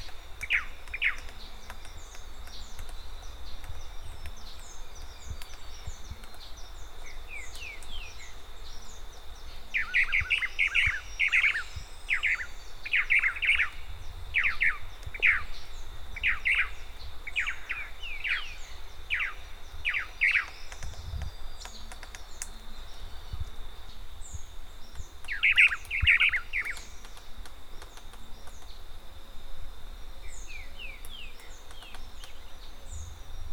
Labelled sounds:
Blue Manakin (Chiroxiphia caudata)
- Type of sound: song